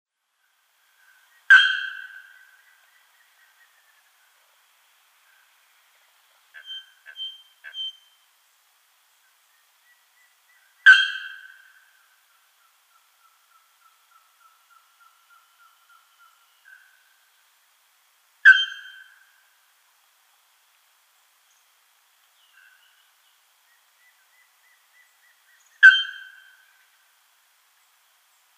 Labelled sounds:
Bare-throated Bellbird (Procnias nudicollis)
- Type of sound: song
- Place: Yaguarete Forest, San Pedro, Paraguay
- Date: 2000-08-07